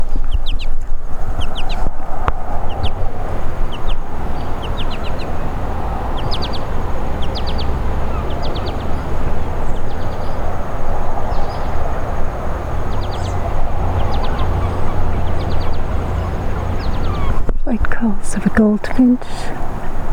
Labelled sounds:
American Goldfinch (Spinus tristis)
- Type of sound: flight call, wind
- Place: near Meijer's Grocery store, Escanaba, Delta County, Michigan, United States
- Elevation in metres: 190
- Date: 2022-08-07 08:00
- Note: Unmodified recording. Shrubs, mixed deciduous and conifer trees, and low herbaceous plants in area near mitigation ponds. Flocks of 3-6 birds overhead making short flights and singing in flight. Very overcast and windy